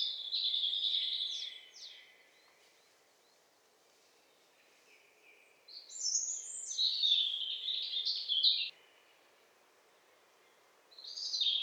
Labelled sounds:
Hazel Grouse (Tetrastes bonasia)
- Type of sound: song